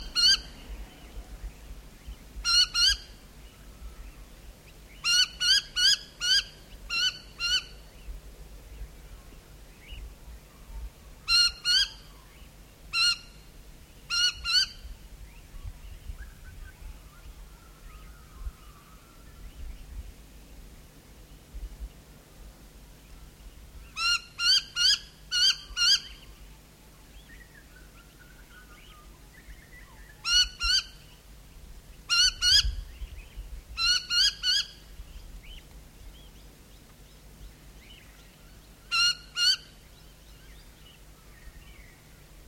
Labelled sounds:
Noisy Miner (Manorina melanocephala)
- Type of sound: call
- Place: 30 km N of Deniliquin, NSW, Australia
- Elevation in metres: 30
- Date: 2000-01-02
- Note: Previously published on AVoCet as AV5274. Certainty: 100%. ID determined by: not specifically indicated; recordist normally sees birds recorded and indicates if any question; familiar. GPS: GeoHack